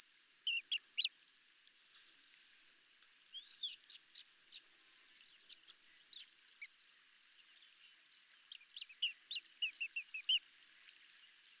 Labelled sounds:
Western Sandpiper (Calidris mauri)
- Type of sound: call
- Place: Unión Hidalgo, Juchitán de Zaragoza, Oaxaca, Mexico
- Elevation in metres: 10
- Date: 2021-02-18 09:00